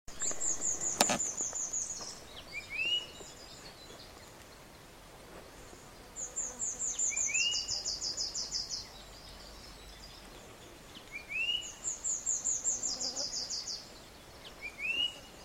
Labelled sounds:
Red-tailed Vanga (Calicalicus madagascariensis)
- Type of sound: call
- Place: Parc Mosa, Mangily, Ifaty, Toliara II, Toliara, Madagascar
- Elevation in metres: 20
- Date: 2013-11-18 07:00